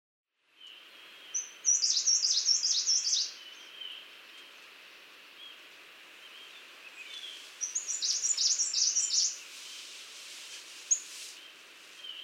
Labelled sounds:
Blyth's Leaf Warbler (Phylloscopus reguloides)